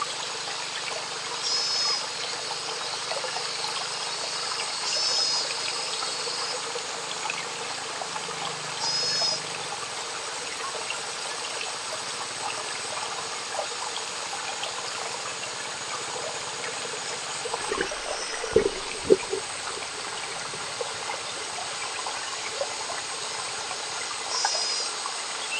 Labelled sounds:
Golden-headed Cisticola (Cisticola exilis)
- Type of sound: alarm call, call
- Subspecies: lineocapilla
- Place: Kecamatan Pakem, Kabupaten Sleman, Daerah Istimewa Yogyakarta, Indonesia
- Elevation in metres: 440
- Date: 2023-03-23 07:00